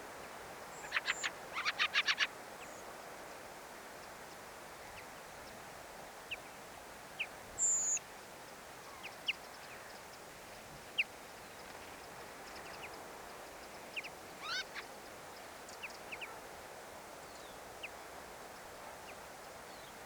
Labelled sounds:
Fieldfare (Turdus pilaris)
- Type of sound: flight call
- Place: Armorique Natural Regional Park (near Ouessant), Finistère, Bretagne, France
- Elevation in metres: 30
- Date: 2021-11-11 08:00